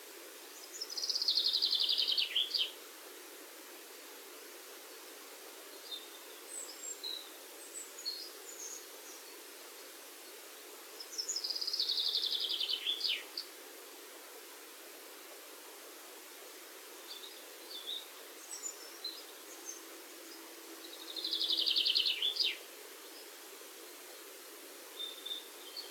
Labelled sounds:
Common Chaffinch (Fringilla coelebs)
- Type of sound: song